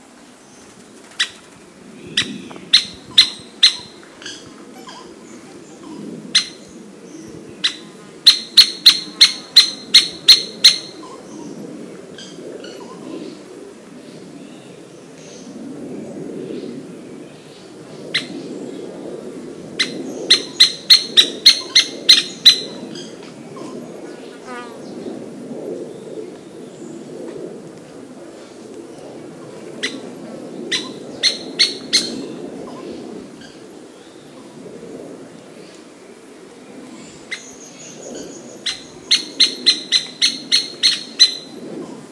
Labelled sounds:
Grey-capped Pygmy Woodpecker (Yungipicus canicapillus)
- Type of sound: alarm call, call
- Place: Gunsan, Jeollabuk-do, South Korea
- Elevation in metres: 20
- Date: 2021-07-11 07:47